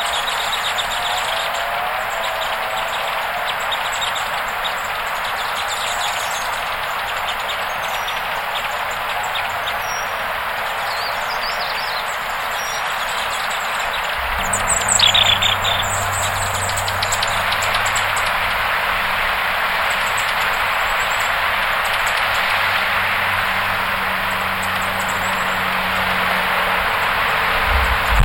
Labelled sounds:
Chestnut-faced Babbler (Zosterornis whiteheadi)
- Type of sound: call